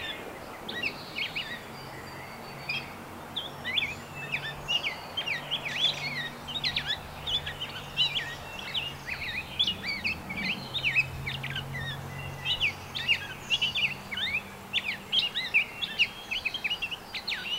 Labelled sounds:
Rose-breasted Grosbeak (Pheucticus ludovicianus)